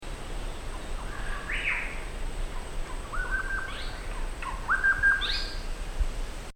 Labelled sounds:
Rufous Shrikethrush (Colluricincla rufogaster)
- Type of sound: song
- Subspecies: normani
- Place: Iron Range National Park, QLD, Australia
- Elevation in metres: 100